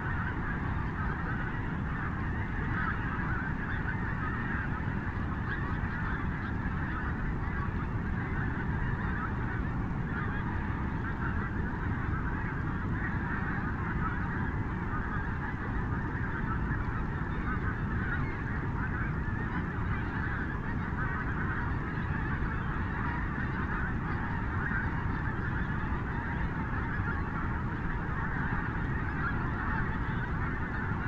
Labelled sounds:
Pink-footed Goose (Anser brachyrhynchus)